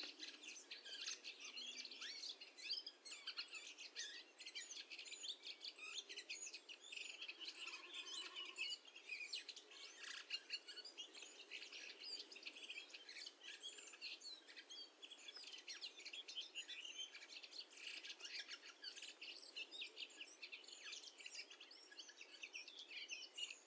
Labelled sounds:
Redwing (Turdus iliacus)
- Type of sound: song